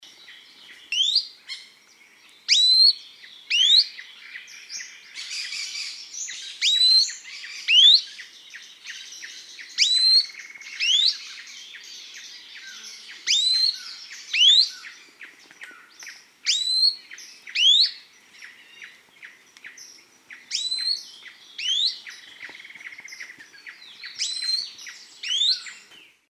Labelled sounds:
Ochre-cheeked Spinetail (Synallaxis scutata)
- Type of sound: song
- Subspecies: scutata
- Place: Cavernas do Peruaçu National Park, Brazil
- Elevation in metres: 750
- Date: 2002-02-09 11:17
- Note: At transition between semi-deciduous forest and caatinga